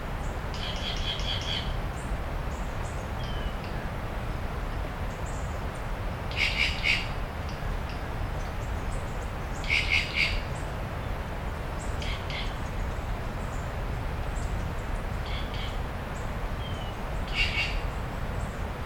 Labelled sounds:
Inca Jay (Cyanocorax yncas)